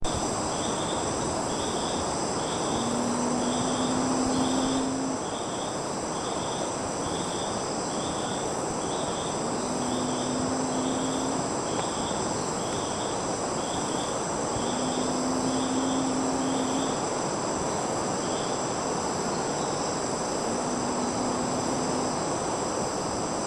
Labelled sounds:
Rufous-vented Ground Cuckoo (Neomorphus geoffroyi)
- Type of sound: call
- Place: Manú Province, Madre de Dios, Peru
- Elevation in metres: 440
- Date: 2014-07-07 15:30
- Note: Natural vocalization from a bird about 5 meters away